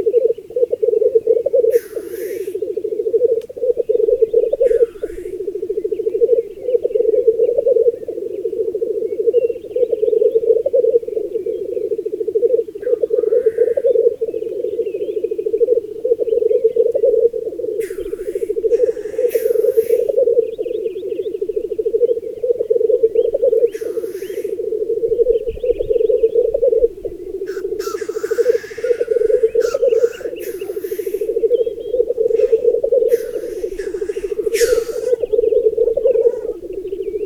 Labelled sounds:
Black Grouse (Lyrurus tetrix)
- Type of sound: song